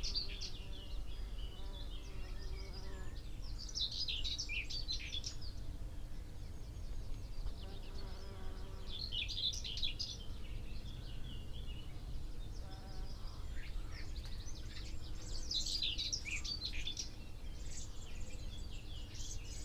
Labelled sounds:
Common Whitethroat (Curruca communis)
- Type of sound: song